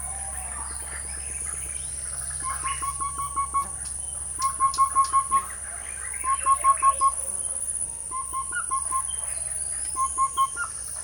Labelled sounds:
White-spotted Flufftail (Sarothrura pulchra)